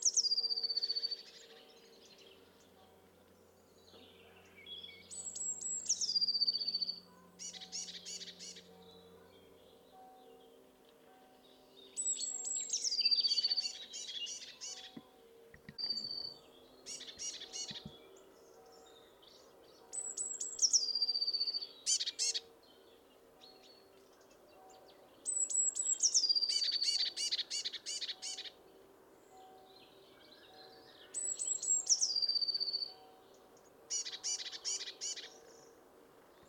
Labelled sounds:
Eurasian Blue Tit (Cyanistes caeruleus)